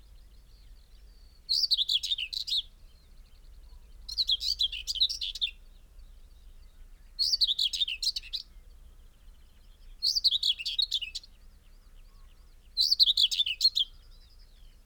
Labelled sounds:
Common Whitethroat (Curruca communis)
- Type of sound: song